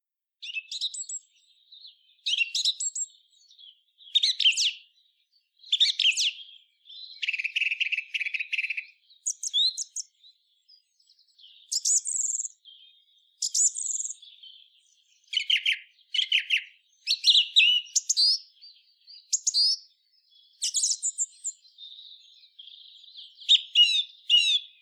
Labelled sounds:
Song Thrush (Turdus philomelos)
- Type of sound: song
- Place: Zimmermannstraße, Essen-Werden, Nordrhein-Westfalen, Germany
- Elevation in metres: 130
- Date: 2017-03-26 07:20